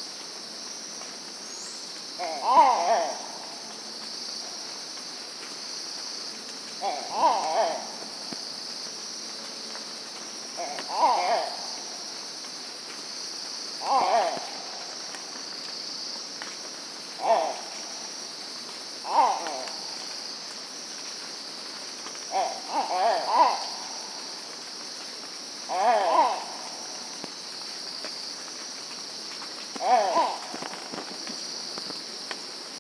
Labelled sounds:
Rufous Hornbill (Buceros hydrocorax)
- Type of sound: call